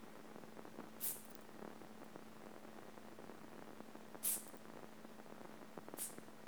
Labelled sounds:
Pelopponesian Bright Bush-cricket (Poecilimon artedentatus)
- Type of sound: calling song, female song
- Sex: female, male
- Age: adult
- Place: Ilia, Varda bw. Patras and Pirgos, Greece
- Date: 1986-05-07
- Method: studio recording
- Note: Filename: poar8601_250.wav; tape no.: R85-4; Weibchen-Antwort aud Mundlaute; Mikroentfernung 8 cm; unbeklebt